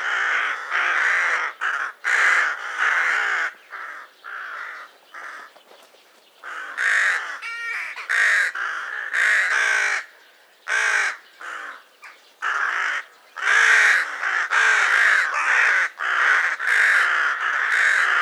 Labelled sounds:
Rook (Corvus frugilegus)
- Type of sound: call